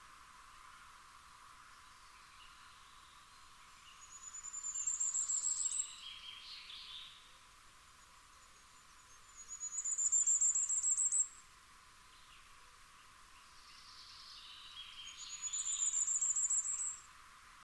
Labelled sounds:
Common Firecrest (Regulus ignicapilla)
- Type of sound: song